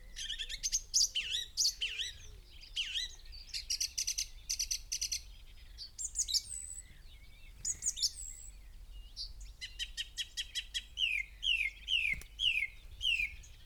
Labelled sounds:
Song Thrush (Turdus philomelos)
- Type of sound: song